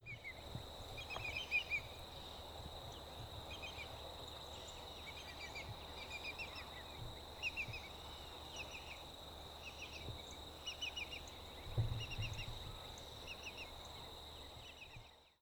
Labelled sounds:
Greater Yellowlegs (Tringa melanoleuca)
- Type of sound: call
- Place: "The Annex" Homestead, Miami-Dade, Florida, United States
- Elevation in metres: 0
- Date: 2019-03-01 08:30